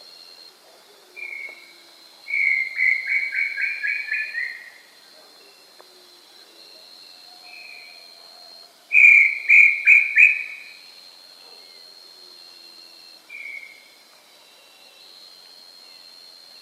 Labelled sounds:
Brown Tinamou (Crypturellus obsoletus)
- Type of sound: song